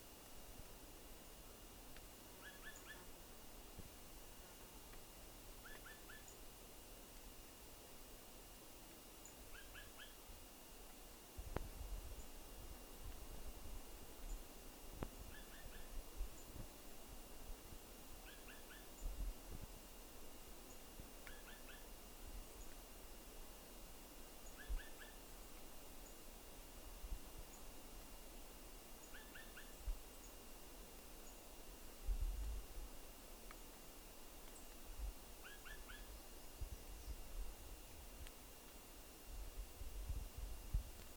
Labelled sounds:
Blackish Tapaculo (Scytalopus latrans)
- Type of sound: song